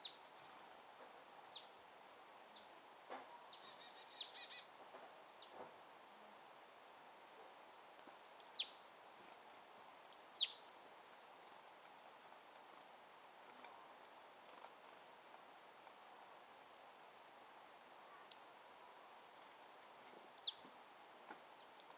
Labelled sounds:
Marsh Tit (Poecile palustris)
- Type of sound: call